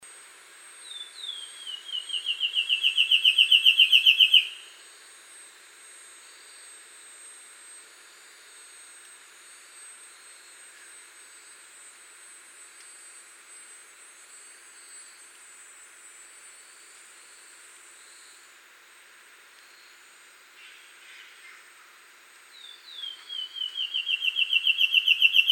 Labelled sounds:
Riverbank Warbler (Myiothlypis rivularis)
- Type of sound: song
- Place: Serra dos Carajás. Águas Claras, Brazil
- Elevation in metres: 550
- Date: 2005-10-26 08:45
- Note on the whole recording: terra firme forest - not beside water, though igarapé c. 100 m away